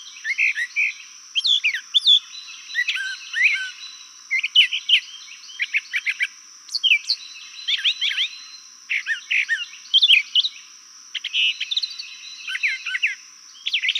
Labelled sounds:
Brown Thrasher (Toxostoma rufum)
- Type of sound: song